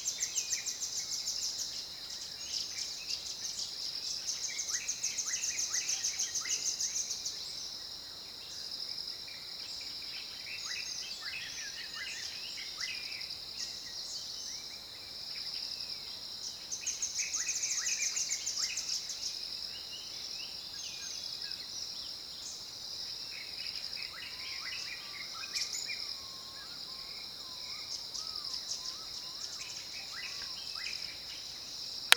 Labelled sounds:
Velvet-fronted Nuthatch (Sitta frontalis)
- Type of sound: song